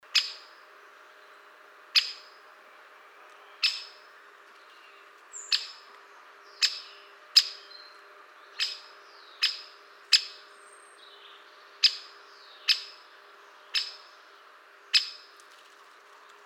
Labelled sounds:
Great Spotted Woodpecker (Dendrocopos major)
- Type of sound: call
- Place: Riu Segre, Soses, Catalunya, Spain
- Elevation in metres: 100
- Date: 2014-10-18 17:57